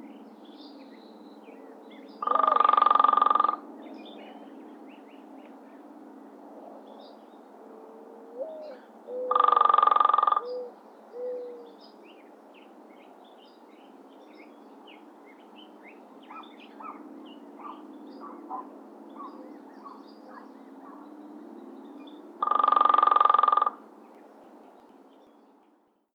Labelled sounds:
Downy Woodpecker (Dryobates pubescens)
- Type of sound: drumming